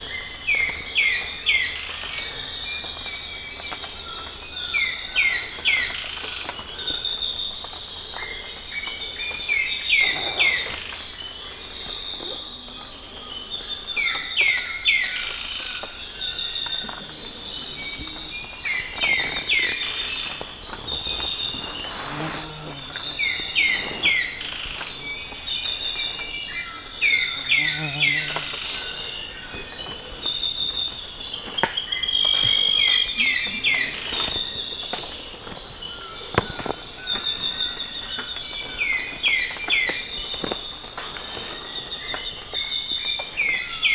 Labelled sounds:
Eastern Woodhaunter (Automolus subulatus)
- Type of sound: song
- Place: Tupana Lodge, AM, Brazil
- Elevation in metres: 40
- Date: 2016-07-17 06:13